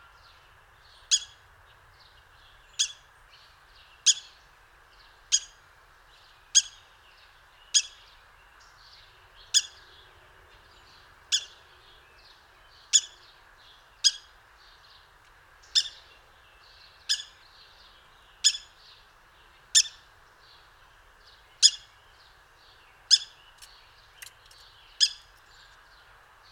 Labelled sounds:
Canyon Towhee (Melozone fusca)
- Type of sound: call